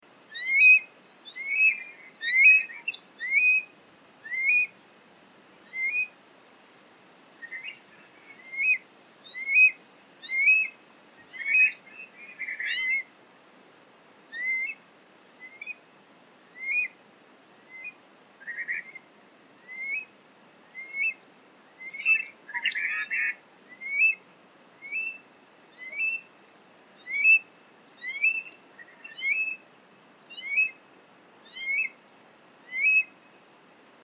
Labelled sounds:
Black Eagle (Ictinaetus malaiensis)
- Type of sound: call
- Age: adult
- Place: Pinglin District, New Taipei City, Taiwan
- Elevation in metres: 340
- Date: 2019-01-14 12:00
- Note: 2 Black Eagles flew together very closely for more than 20 minutes. One of them kept calling. I suppose it was for courtship purpose